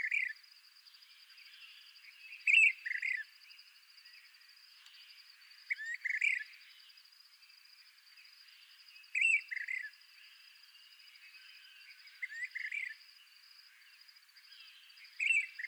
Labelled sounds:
Brown-crested Flycatcher (Myiarchus tyrannulus)
- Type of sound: dawn song